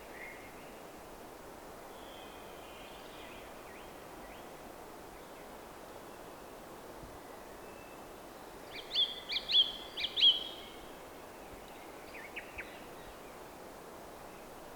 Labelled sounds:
Song Thrush (Turdus philomelos)
- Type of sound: song